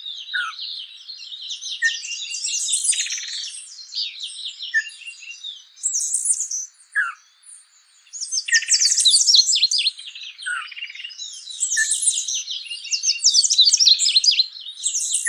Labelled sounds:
Black-striped Sparrow (Arremonops conirostris)
- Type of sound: song
- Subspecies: striaticeps
- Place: Pichincha: Mindo 1275 m, Ecuador
- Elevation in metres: 1300
- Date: 2023-03-31 06:30